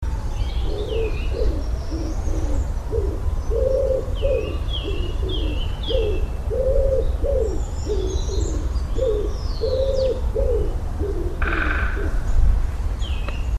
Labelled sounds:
Common Wood Pigeon (Columba palumbus)
- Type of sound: song
- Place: Parque do Bom Jesus (near Braga), Braga, Braga, Portugal
- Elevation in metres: 400
- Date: 2018-04-18 09:17